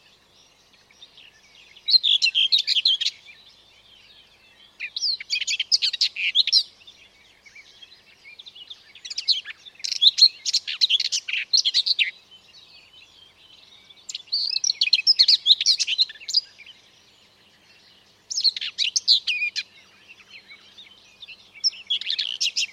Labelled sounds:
Common Whitethroat (Curruca communis)
- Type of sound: song